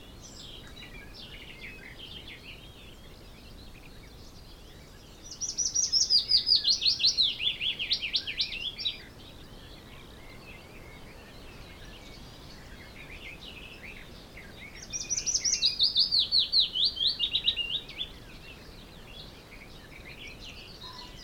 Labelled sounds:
Willow Warbler (Phylloscopus trochilus)
- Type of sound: song